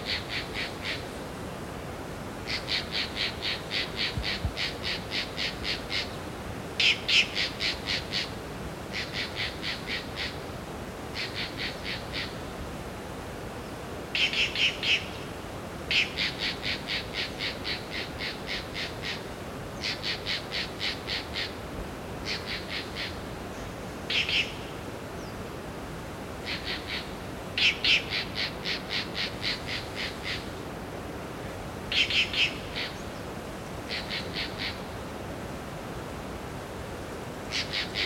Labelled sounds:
Inca Jay (Cyanocorax yncas)
- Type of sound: call